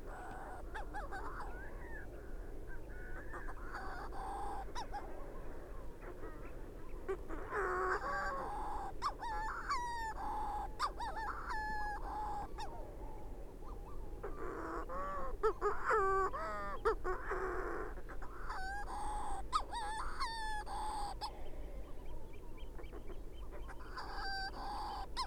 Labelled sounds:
Manx Shearwater (Puffinus puffinus)